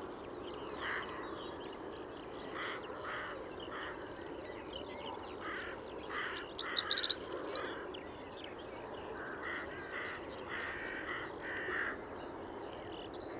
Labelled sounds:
Corn Bunting (Emberiza calandra)
- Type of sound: song